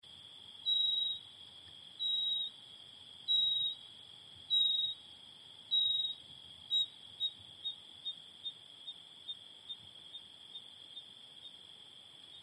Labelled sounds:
Lesser Nothura (Nothura minor)
- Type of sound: song
- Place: Emas National Park, Goias state, Brazil
- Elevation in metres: 850
- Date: 2015-09-08 18:30